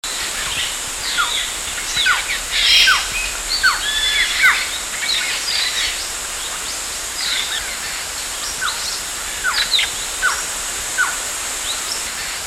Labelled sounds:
Malabar Trogon (Harpactes fasciatus)
- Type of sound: song
- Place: Sinharaja Rain forest, Waddagala, Kalawana (near Weddagala), Ratnapura, Sabaragamuwa Province, Sri Lanka
- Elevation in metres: 350
- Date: 2007-03-08 10:00